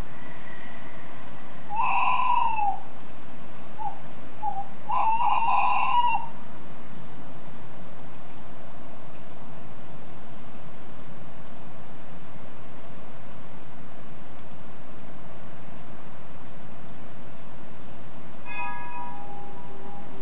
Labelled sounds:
Tawny Owl (Strix aluco)